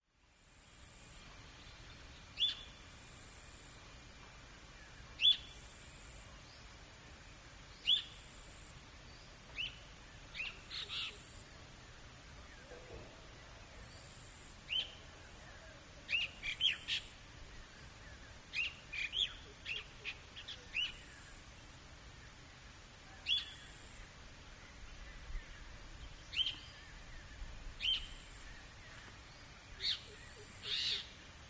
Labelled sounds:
Malabar Starling (Sturnia blythii)
- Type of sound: call
- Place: Ernakulam, Kerala, India
- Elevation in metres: 110
- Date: 2016-09-10 07:30
- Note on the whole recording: calling from a tree 20 ft above